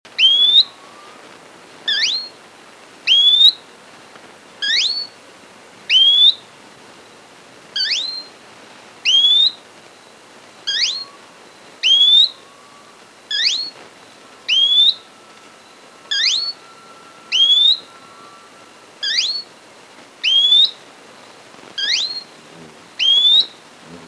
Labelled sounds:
Ochre-cheeked Spinetail (Synallaxis scutata)
- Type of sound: song
- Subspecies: scutata
- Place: Brazil Serra dos Carajás, PA, Brazil
- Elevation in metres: 698
- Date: 2009-01-30